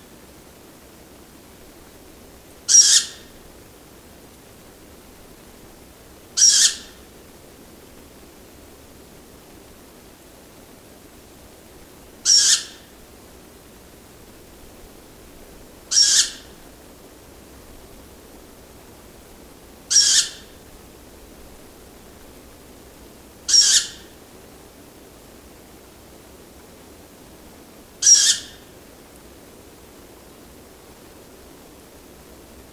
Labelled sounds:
Tawny Owl (Strix aluco)
- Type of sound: begging call